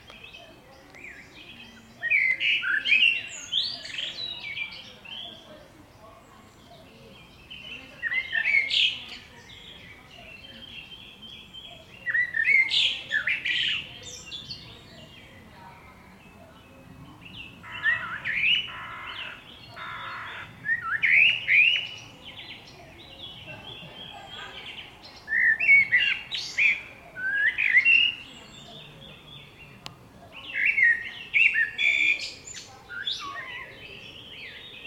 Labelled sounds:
Common Blackbird (Turdus merula)
- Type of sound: song
- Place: Gaaden, Mödling District, Lower Austria, Austria
- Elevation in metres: 360
- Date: 2022-05-05 20:00